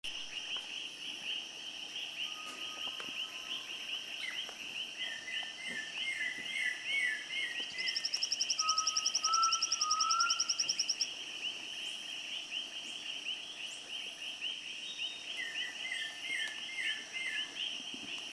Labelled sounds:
Undulated Tinamou (Crypturellus undulatus)
- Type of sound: song
- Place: Amazon Basin, Rio Napo, Panacocha, Ecuador
- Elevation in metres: 240
- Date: 2003-07-05 09:00
- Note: Heard a number of times. The repetitive 3-note whistle (of which there is only one example here) is always followed/preceded by a 5 note call a few seconds after